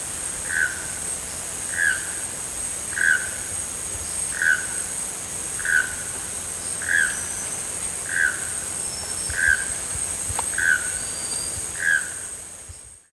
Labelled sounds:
Choco Toucan (Ramphastos brevis)
- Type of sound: song